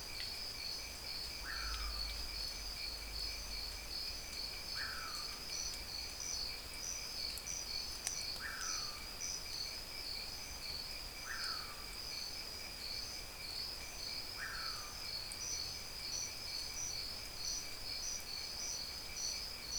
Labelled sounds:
Ocellated Poorwill (Nyctiphrynus ocellatus)
- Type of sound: song